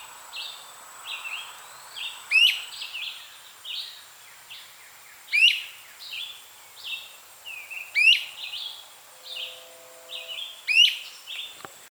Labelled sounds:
Great Crested Flycatcher (Myiarchus crinitus)
- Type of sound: call